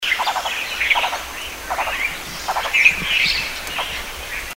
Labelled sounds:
Blue-bearded Bee-eater (Nyctyornis athertoni)
- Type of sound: call
- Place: Kaziranga National Park, Assam (tea plantation), India
- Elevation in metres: 110
- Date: 2012-11-25 11:00
- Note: Flying through open forest next to a beel